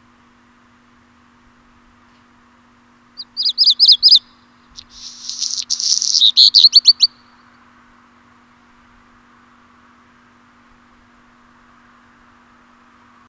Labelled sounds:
Black Redstart (Phoenicurus ochruros)
- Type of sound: song